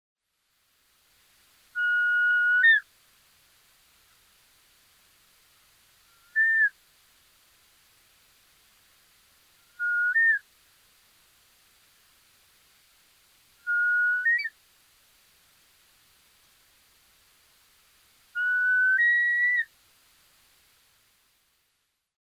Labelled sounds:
Chaco Eagle (Buteogallus coronatus)
- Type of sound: call
- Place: Bajos Submeridionales (Monte de La Viruela y Canal Parana)_Los Amores_Santa Fe, Argentina